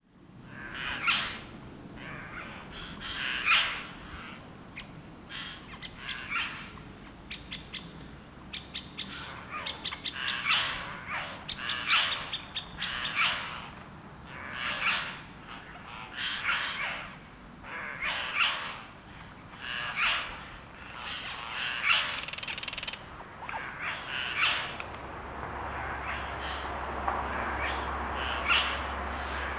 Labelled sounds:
Eurasian Jay (Garrulus glandarius)
- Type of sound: call
- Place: Penne, Tarn, Occitanie, France
- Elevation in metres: 280
- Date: 2017-01-22 10:45